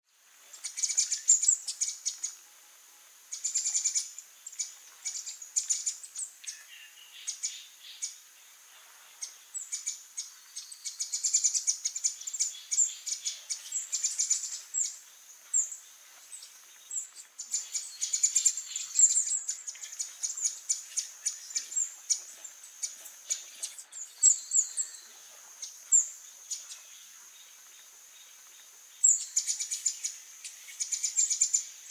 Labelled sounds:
Grey-headed Sunbird (Deleornis axillaris)
- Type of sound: call
- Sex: male
- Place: Kirimia, Semuliki National Park, Bundibugyo, Western Region, Uganda
- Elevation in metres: 700
- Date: 2015-03-07 12:00
- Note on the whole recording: One male and another individual calling and chasing each other at canopy and mid-level. Habitat: primary evergreen forest